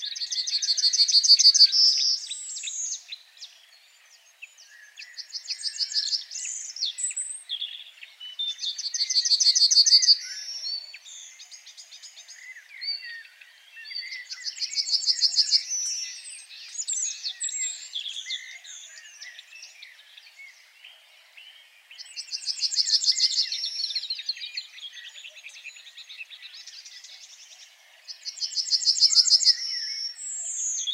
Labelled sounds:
Yellowhammer (Emberiza citrinella)
- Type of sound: song